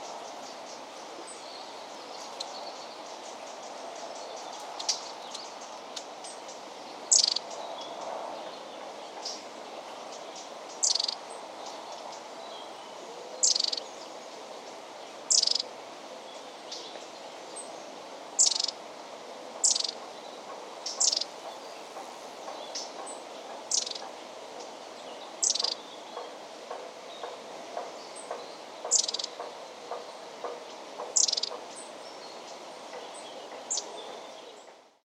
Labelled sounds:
Long-tailed Tit (Aegithalos caudatus)